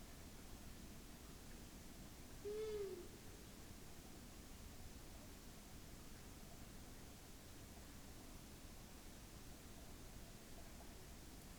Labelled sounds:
Long-eared Owl (Asio otus)